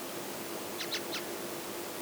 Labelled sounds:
Ring Ouzel (Turdus torquatus)
- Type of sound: nocturnal flight call
- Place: Solsonès (near Solsona), Lleida, Catalunya, Spain
- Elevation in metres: 700
- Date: 2020-11-05 01:30
- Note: Recorded using Sennheiser me 64 set up for NOCMIG night recording. Suburban habitat with groves and some fields